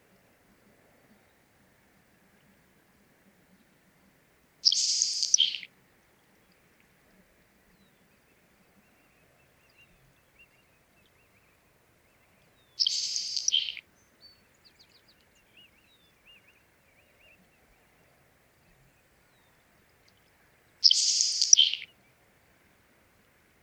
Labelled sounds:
Nelson's Sparrow (Ammospiza nelsoni)
- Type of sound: song